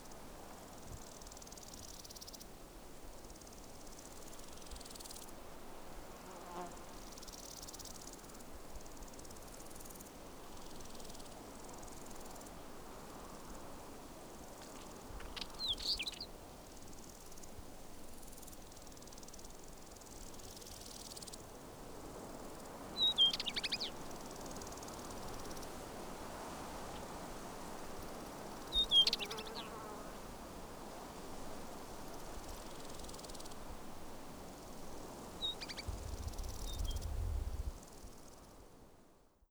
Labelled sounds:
Northern Wheatear (Oenanthe oenanthe)
- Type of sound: song